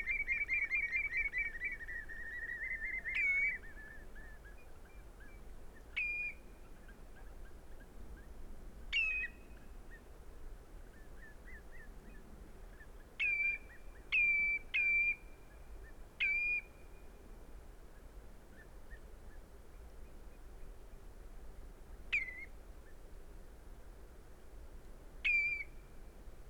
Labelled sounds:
Common Redshank (Tringa totanus)
- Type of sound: call